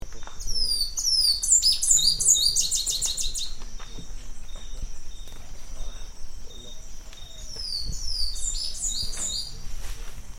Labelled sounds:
Choco Brushfinch (Atlapetes crassus)
- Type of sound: song
- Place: Mistrato, Risaralda, sendero costa rica, Colombia
- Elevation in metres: 1600
- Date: 2018-08-11 10:00